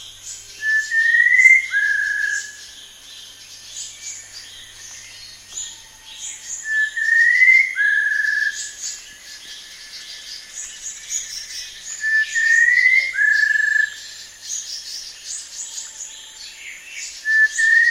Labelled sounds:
Large Wren-Babbler (Turdinus macrodactylus)
- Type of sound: song